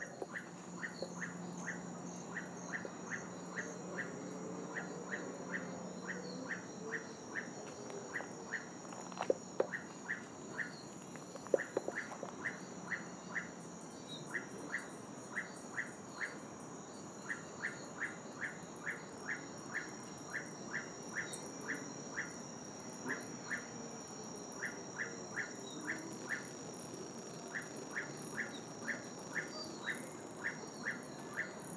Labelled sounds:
Puerto Rican Nightjar (Antrostomus noctitherus)
- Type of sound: song
- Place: Guanica, Carenero, Guánica, Puerto Rico
- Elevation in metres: 110
- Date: 2015-01-02 18:48
- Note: The recording documents a singing Puerto Rican Nightjar singing repeatedly throughout the recording